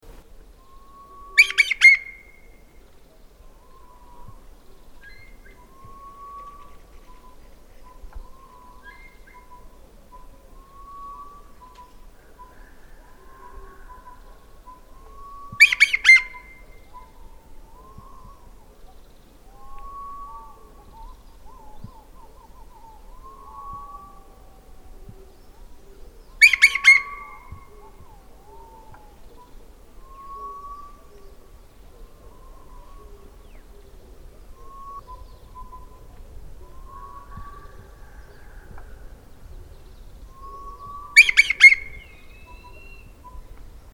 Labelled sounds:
Scaly-bellied Woodpecker (Picus squamatus)
- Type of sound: call
- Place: Kilbury, India
- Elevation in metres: 1800
- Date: 2016-03-24 06:00